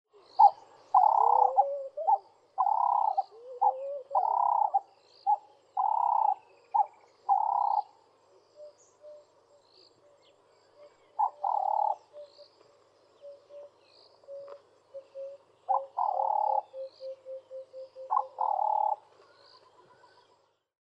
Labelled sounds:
Ring-necked Dove (Streptopelia capicola)
- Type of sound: song
- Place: Letaba area, Kruger National Park, Limpopo, South Africa
- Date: 2013-02-10 16:00